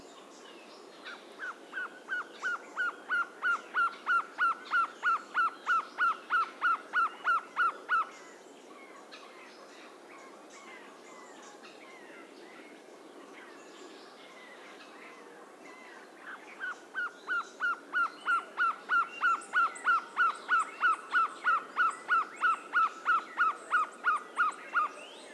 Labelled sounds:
Gartered Trogon (Trogon caligatus)
- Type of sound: song
- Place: Amatlan, Veracruz, Mexico
- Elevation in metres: 700
- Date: 2006-01-04 7:00